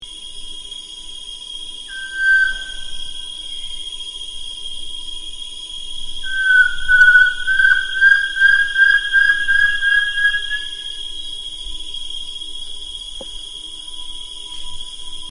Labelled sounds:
Variegated Tinamou (Crypturellus variegatus)
- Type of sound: song
- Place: Cristalino Jungle Lodge, MT, Brazil
- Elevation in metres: 260
- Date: 2011-09-19 17:41
- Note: One full strophe of song, recorded from the base of the old 50m tower in terra firme forest. Some boat noise in distance